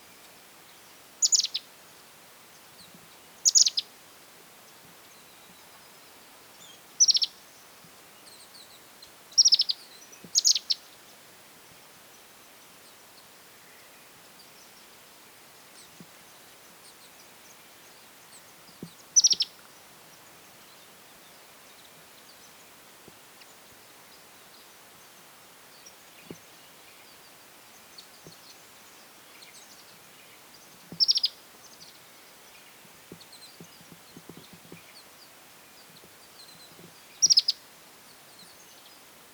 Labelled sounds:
Reunion Olive White-eye (Zosterops olivaceus)
- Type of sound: call
- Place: Saint-Denis, Saint Denis, France
- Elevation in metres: 1500
- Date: 2014-11-09 11:00
- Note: Zoom H2n (LoCut, 24/96). Audacity (Highpass filter set at 1000Hz/6dB ; amplification with peak at -6dB)